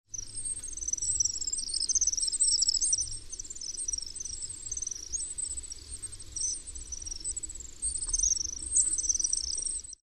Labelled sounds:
Little Swift (Apus affinis)
- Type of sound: call
- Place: Brenu beach road, Ghana
- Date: 2022-03-27 18:00